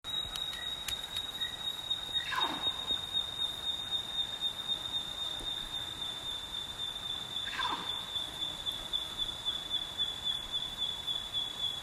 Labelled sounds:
Olive-green Camaroptera (Camaroptera chloronota)
- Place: Bakoumba, Lekoko, Haut-Ogooue, Gabon
- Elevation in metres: 600
- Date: 2021-08-29 13:29